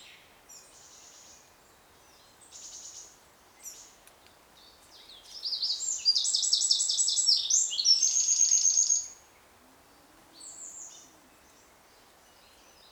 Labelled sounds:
Eurasian Wren (Troglodytes troglodytes)
- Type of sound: song